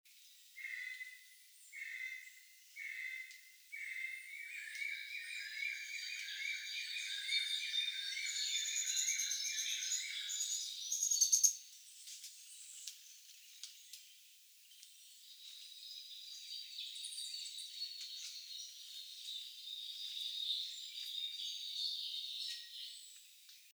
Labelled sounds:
Green-throated Mountaingem (Lampornis viridipallens)
- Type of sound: call
- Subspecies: ovandensis
- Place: Campamento El Triunfo, Chiapas, Mexico
- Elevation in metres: 1900
- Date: 2015-03-24 07:45